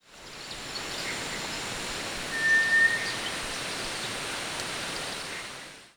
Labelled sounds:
Cinereous Tinamou (Crypturellus cinereus)
- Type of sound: song
- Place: Pastaza, Ecuador
- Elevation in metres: 750
- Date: 2015-02-14 14:00
- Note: Many thanks to Dan Lane for the identification! Inside the forest. Sennheiser ME66 + K6 + FEL 3.5 MX + Sony PCM-M10; fade in/out with Audacity